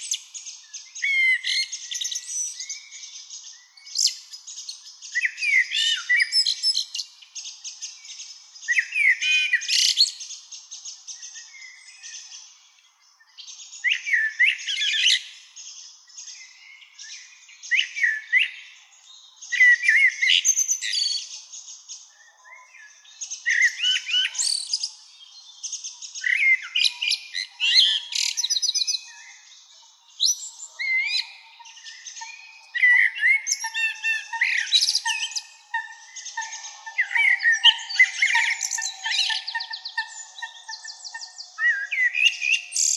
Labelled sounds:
Common Blackbird (Turdus merula)